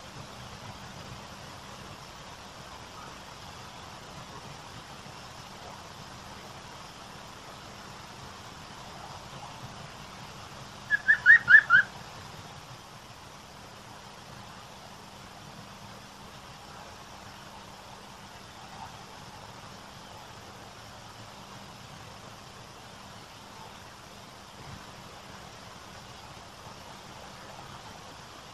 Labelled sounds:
European Green Woodpecker (Picus viridis)
- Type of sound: call